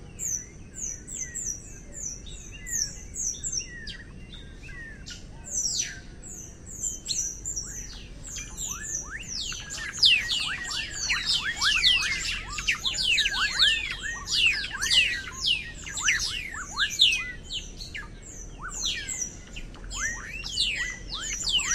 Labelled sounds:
Melodious Blackbird (Dives dives)